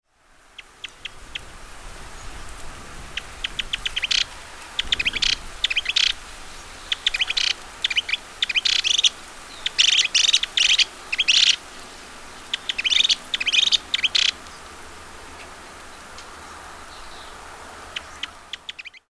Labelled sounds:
Rufous-sided Pygmy Tyrant (Euscarthmus rufomarginatus)
- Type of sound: canto
- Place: Parte Alta da Serra Geral, Brazil
- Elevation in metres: 815
- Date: 2018-09-13 16:00
- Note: Casal